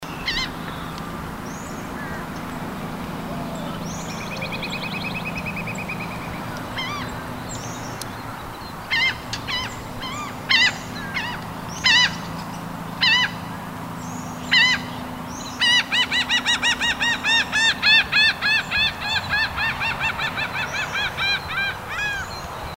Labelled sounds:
Laughing Gull (Leucophaeus atricilla)
- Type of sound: call
- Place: Anclote Gulf Park, Holiday, Pasco, Florida, United States
- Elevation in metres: 0
- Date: 2013-04-02 07:30
- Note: Several birds seen flying around here